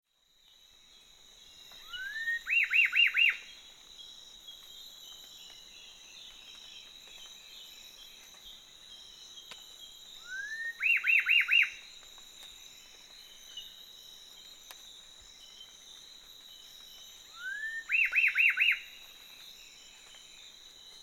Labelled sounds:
Moustached Wren (Pheugopedius genibarbis)
- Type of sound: song
- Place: Novo Airao, Amazonas, Brazil
- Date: 2009-07-23